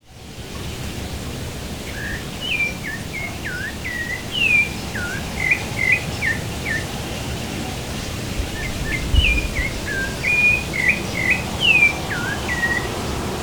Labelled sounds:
Rufous-bellied Thrush (Turdus rufiventris)
- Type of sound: song
- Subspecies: rufiventris
- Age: adult
- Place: Serra dos Cocais, Valinhos, São Paulo, Brazil
- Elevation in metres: 800
- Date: 2020-08-30 06:30